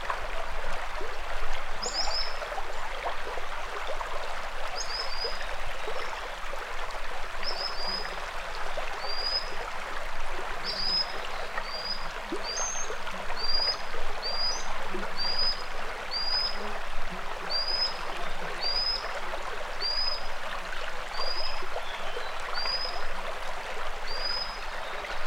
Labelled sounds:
Common Sandpiper (Actitis hypoleucos)
- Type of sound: alarm call
- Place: Gmina Komańcza (near Darow), sanocki, Województwo podkarpackie, Poland
- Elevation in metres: 420
- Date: 2018-05-29 18:20
- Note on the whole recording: 2 sitting birds & 1 of them sometimes flying, with flightless young, same as XC422055 - XC422061, very close flying bird in 1:15